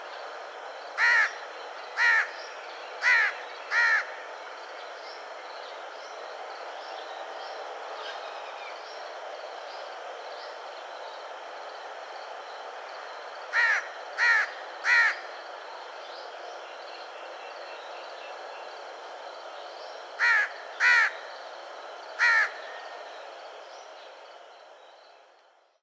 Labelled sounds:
House Crow (Corvus splendens)
- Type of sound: call
- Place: Barka, Al Batinah South Governorate, Oman
- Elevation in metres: 10
- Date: 2021-11-12 06:00